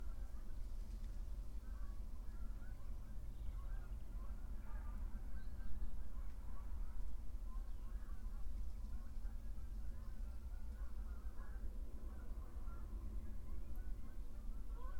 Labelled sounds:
Canada Goose (Branta canadensis)
- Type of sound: nocturnal flight call
- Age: adult
- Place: Great Britain, North Yorkshire, England, United Kingdom
- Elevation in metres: 30
- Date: 2020-12-23 18:30
- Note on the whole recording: Large flock